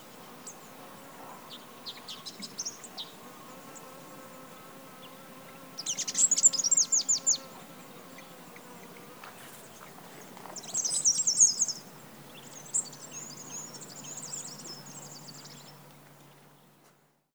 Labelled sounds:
Southern Double-collared Sunbird (Cinnyris chalybeus)
- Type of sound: song